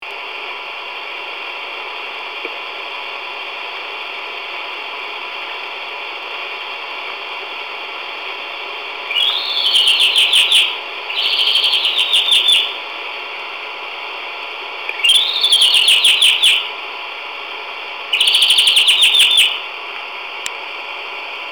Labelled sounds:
Grey-bellied Wren-Babbler (Spelaeornis reptatus)
- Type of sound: song
- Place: Putao Township (near Ziradum), Putao, Kachin, Myanmar
- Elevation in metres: 2400
- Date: 2011-02-26 17:00